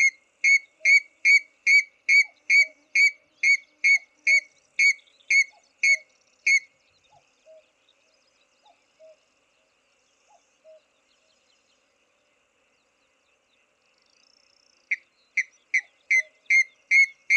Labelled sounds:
Brown-cheeked Rail (Rallus indicus)
- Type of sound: song